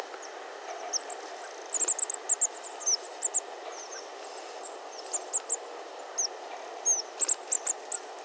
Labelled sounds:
Eurasian Blue Tit (Cyanistes caeruleus)
- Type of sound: call
- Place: National Nature Reserve Beauguillot (near Sainte-Marie-du-Mont), Manche, Normandy, France
- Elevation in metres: 0
- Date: 2024-01-13 15:24
- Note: Six birds along a reed bed